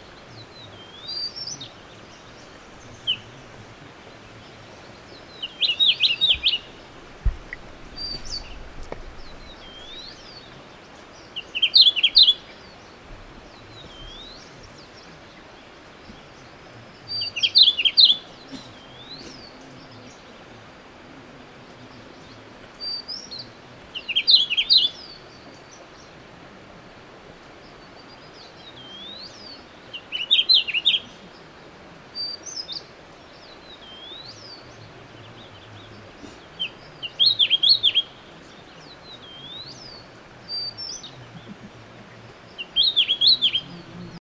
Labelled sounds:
Bianchi's Warbler (Phylloscopus valentini)